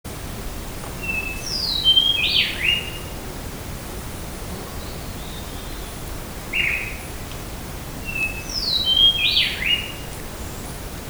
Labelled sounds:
Spot-breasted Wren (Pheugopedius maculipectus)
- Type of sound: song
- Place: Vigia Chico Rd, Quintana Roo, Mexico
- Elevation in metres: 15
- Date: 2012-05-06 11:27
- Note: Natural song, singer identified afterwards based on the recording (even though it was see, it was only seen poorly)